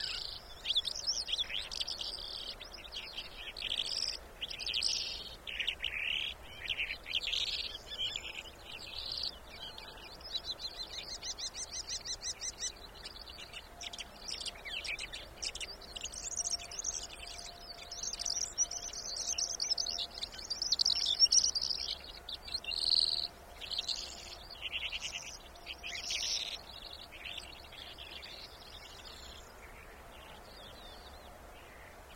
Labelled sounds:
Calandra Lark (Melanocorypha calandra)
- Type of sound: song